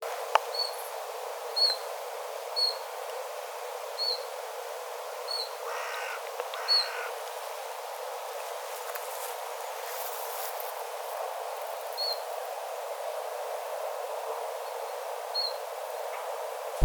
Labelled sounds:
Common Chiffchaff (Phylloscopus collybita)
- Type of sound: call
- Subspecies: tristis
- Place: Novocheboksarsk, gorod Novocheboksarsk, Chuvashia, Russian Federation
- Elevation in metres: 80
- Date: 2014-09-10 08:30